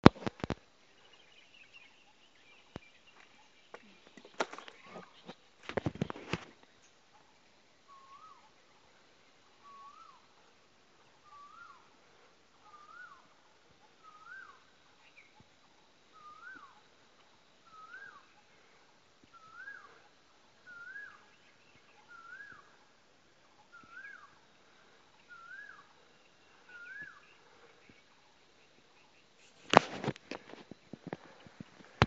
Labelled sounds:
Asian Koel (Eudynamys scolopaceus)
- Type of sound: call
- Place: Valparai, Coimbatore, Tamil Nadu, India
- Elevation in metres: 1100
- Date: 2016-02-28 09:00